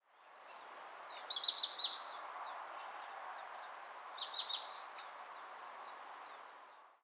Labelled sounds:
Wood Sandpiper (Tringa glareola)
- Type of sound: flight call
- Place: Bang Pakong, Bang Pakong District, Chachoengsao, Thailand
- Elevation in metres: 0
- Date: 2021-12-20 13:30